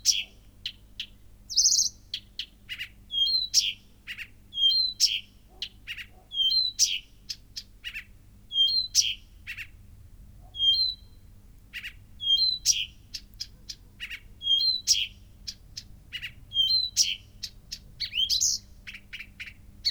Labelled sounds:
Blyth's Reed Warbler (Acrocephalus dumetorum)